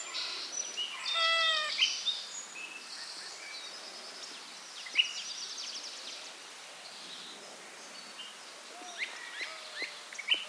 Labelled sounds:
Nutting's Flycatcher (Myiarchus nuttingi)
- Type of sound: call